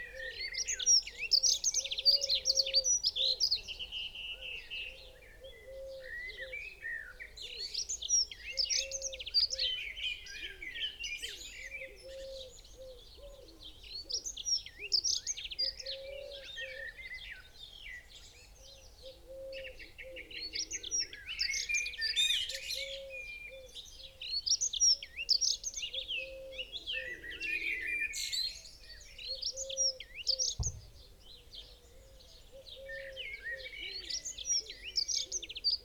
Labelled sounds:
Dunnock (Prunella modularis)
- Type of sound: song
- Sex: male
- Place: Ryedale District (near Helperthorpe), North Yorkshire, England, United Kingdom
- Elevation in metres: 80
- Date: 2013-05-22 05:19
- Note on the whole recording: Dunnock song soundscape ... not filtered ... parabolic